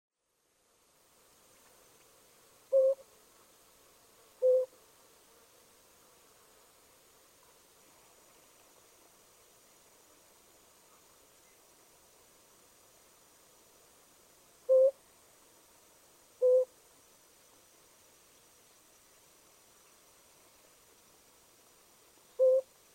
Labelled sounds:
Blue Ground Dove (Claravis pretiosa)
- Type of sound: Song
- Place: Lagunas del Cielo, Serrania de Acambuco, Tartagal, Salta, Argentina